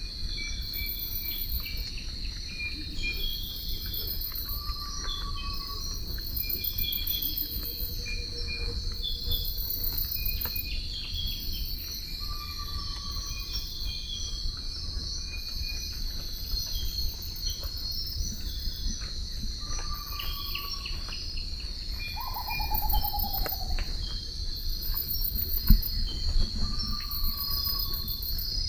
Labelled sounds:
Rufous Potoo (Nyctibius bracteatus)
- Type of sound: song